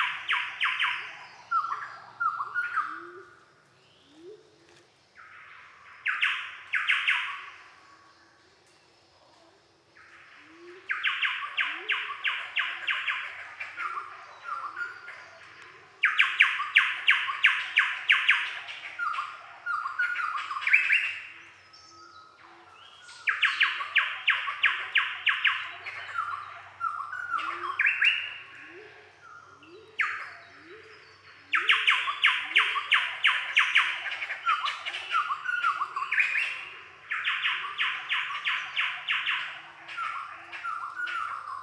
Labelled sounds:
Chowchilla (Orthonyx spaldingii)
- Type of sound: song